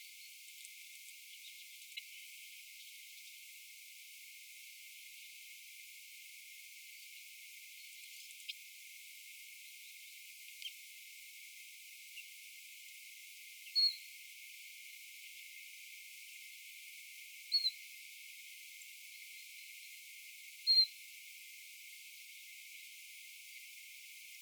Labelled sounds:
Common Chiffchaff (Phylloscopus collybita)
- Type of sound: call